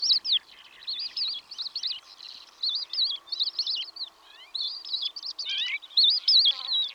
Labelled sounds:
Thekla's Lark (Galerida theklae)
- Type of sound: call, song
- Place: Campo de Belchite (near Codo), Zaragoza, Aragon, Spain
- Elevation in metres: 260
- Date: 2022-05-17 20:00